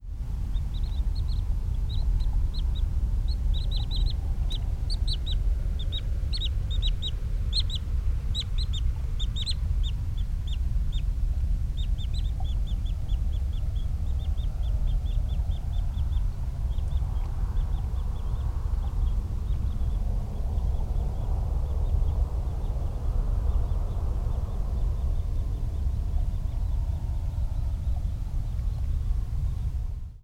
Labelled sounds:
Wood Sandpiper (Tringa glareola)
- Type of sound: call
- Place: Arrondissement de Narbonne (near Gruissan), Aude, Occitanie, France
- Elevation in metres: 0
- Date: 2021-07-20 04:30